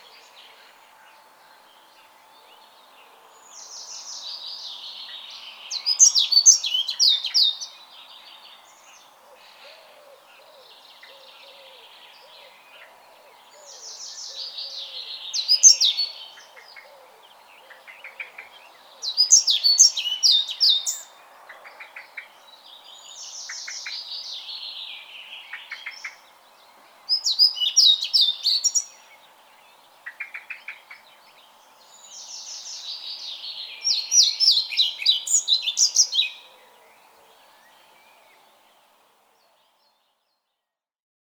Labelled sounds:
European Pied Flycatcher (Ficedula hypoleuca)
- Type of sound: song